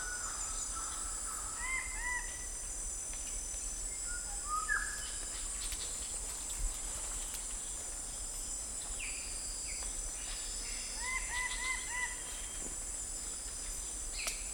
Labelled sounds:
King Bird-of-paradise (Cicinnurus regius)
- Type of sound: call
- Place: Kokas, Kabupaten Fakfak, Papua Barat, Indonesia
- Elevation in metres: 40
- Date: 2012-08-25 15:04